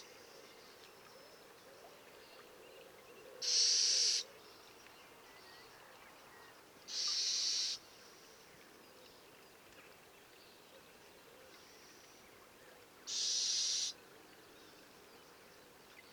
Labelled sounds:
Little Owl (Athene noctua)